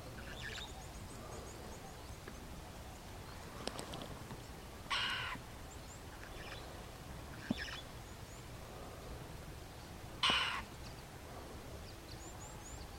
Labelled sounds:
Abyssinian Roller (Coracias abyssinicus)